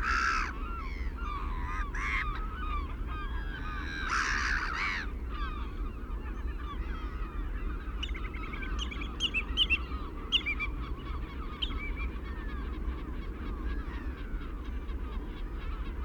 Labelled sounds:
Black-headed Gull (Chroicocephalus ridibundus)